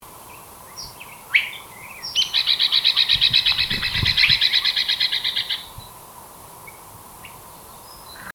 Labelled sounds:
Arizona Woodpecker (Leuconotopicus arizonae)
- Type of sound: call
- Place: Forest Rd. 42/Cave Creek upstream from SWRS, Chiricahua Mountains, Cochise County, Arizona, United States
- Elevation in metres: 1700
- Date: 2021-05-21 06:30
- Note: About 30m away. A tiny approximately 0.01s section in middle removed where the recorder picked up handling noise